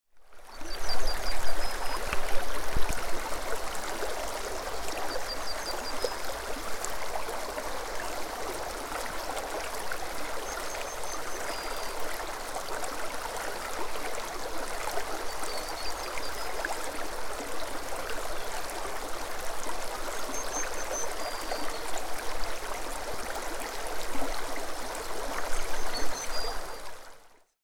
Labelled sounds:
Yellowhammer (Emberiza citrinella)
- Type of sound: song
- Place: Dourbies, Gard, Occitanie, France
- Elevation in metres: 1200
- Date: 2017-05-23 19:00